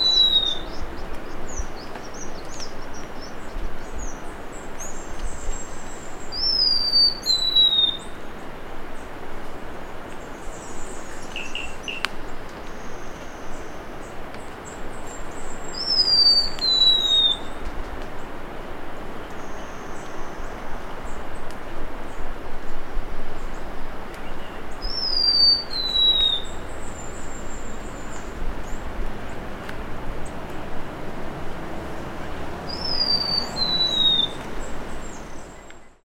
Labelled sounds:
Buff-breasted Mountain Tanager (Dubusia taeniata)
- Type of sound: song